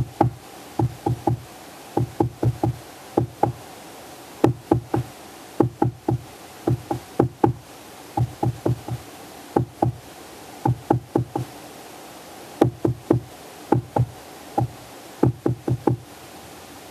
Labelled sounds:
Black Woodpecker (Dryocopus martius)
- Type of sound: drumming